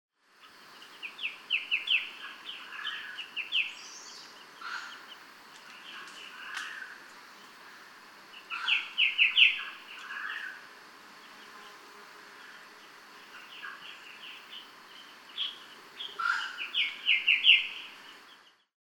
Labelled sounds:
Blyth's Shrike-babbler (Pteruthius aeralatus)
- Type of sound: song
- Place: Mount Kinabalu lower slopes, Sabah, Borneo, Malaysia
- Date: 2017-02-04 10:00